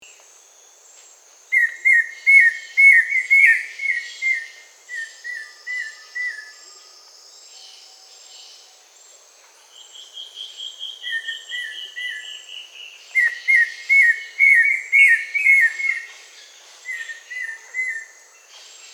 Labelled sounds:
White-shouldered Antbird (Percnostola melanoceps)
- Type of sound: song
- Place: Yasuní Research Station, Parque Nacional Yasuní, Orellana, Ecuador
- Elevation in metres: 280
- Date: 2008-01-08 07:00